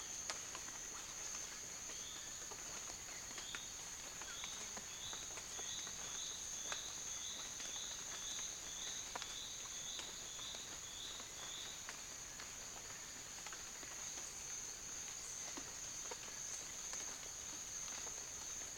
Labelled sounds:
Salvin's Curassow (Mitu salvini)
- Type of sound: call